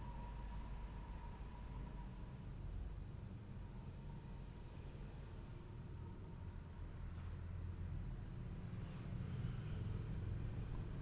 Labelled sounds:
Orange-headed Tanager (Thlypopsis sordida)
- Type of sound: song